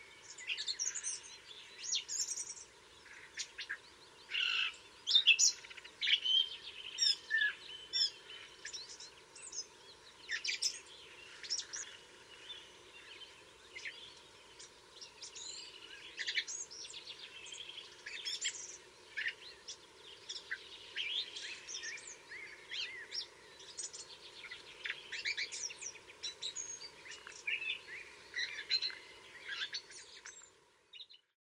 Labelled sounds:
Song Thrush (Turdus philomelos)